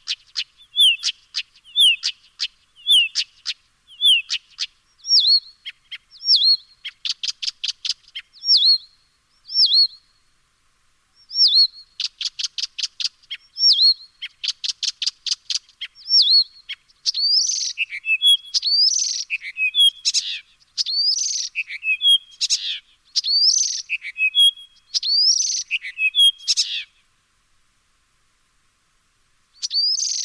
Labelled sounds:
Blyth's Reed Warbler (Acrocephalus dumetorum)
- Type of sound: song